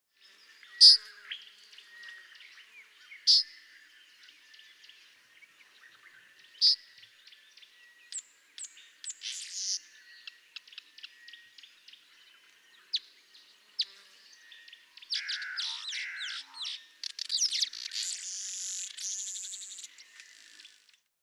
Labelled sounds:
Southern Masked Weaver (Ploceus velatus)